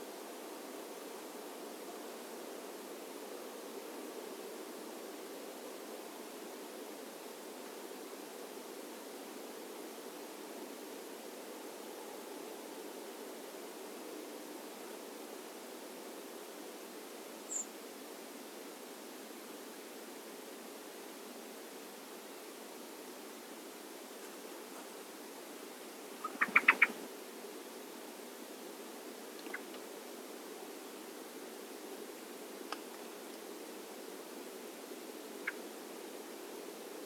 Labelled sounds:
Common Blackbird (Turdus merula)